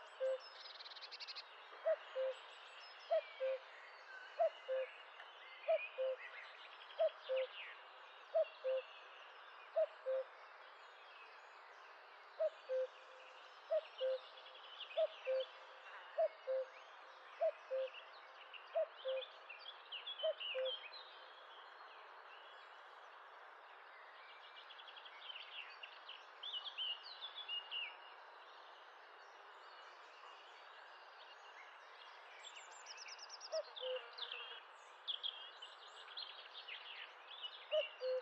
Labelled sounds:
Common Cuckoo (Cuculus canorus)
- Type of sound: song